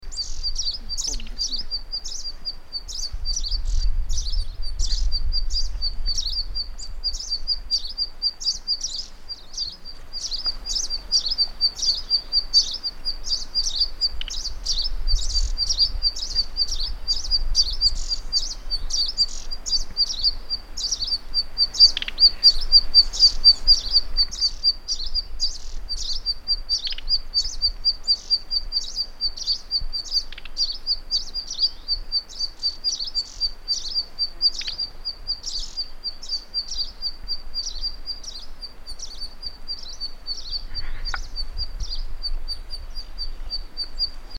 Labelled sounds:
Przevalski's Parrotbill (Sinosuthora przewalskii)
- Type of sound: call
- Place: Tang Jia He Nature Reserve, Sichuan c3200m, China
- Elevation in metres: 3250
- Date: 2012-06-17 16:18
- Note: 3-4 bird in dense but not particularly high bamboo